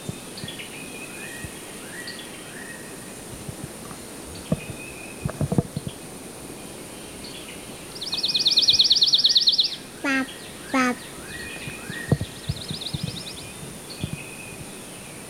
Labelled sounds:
Pine Warbler (Setophaga pinus)
- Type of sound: song